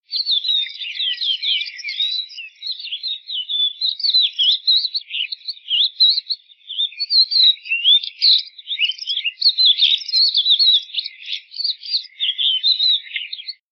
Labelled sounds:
Crested Lark (Galerida cristata)
- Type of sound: song
- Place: La Palme, Aude, Languedoc-Roussillon, France
- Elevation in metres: 60
- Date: 2013-06-07 10:30